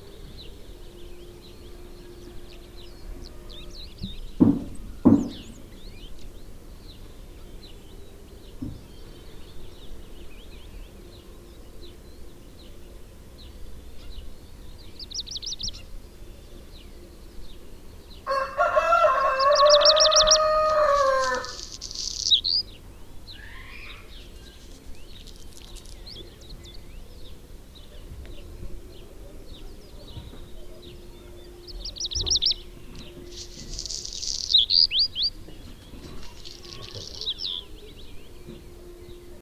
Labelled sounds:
Black Redstart (Phoenicurus ochruros)